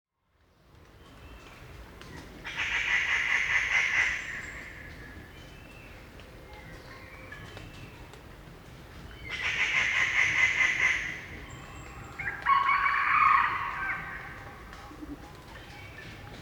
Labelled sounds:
Rufous Treepie (Dendrocitta vagabunda)
- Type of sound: call
- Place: Bardiya National Park, Bardiya, Lumbini Province, Nepal
- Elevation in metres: 170
- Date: 2023-02-26 06:30